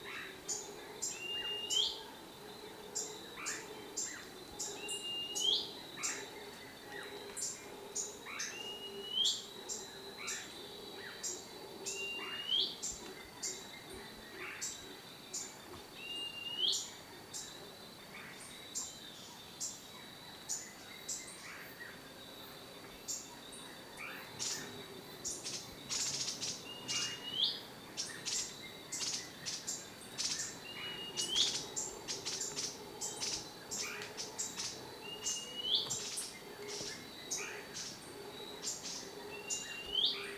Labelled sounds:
Loja Tyrannulet (Zimmerius flavidifrons)
- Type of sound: call